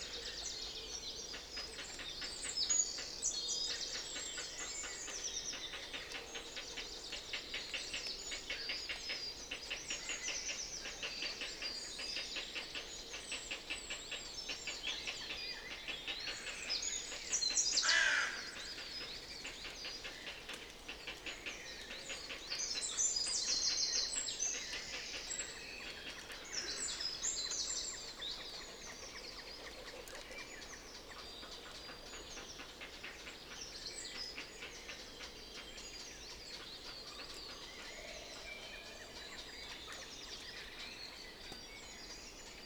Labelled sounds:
Grey Heron (Ardea cinerea)